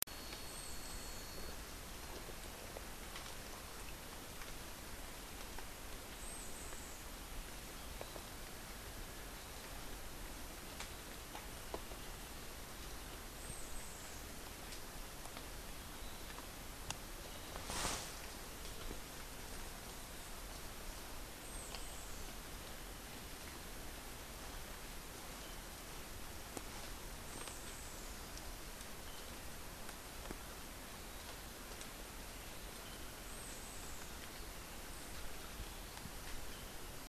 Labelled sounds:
Ashy-headed Tyrannulet (Phyllomyias cinereiceps)
- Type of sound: song
- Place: Colombia La Aurora, Galan, Yariguies, Santander, Colombia
- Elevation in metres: 2700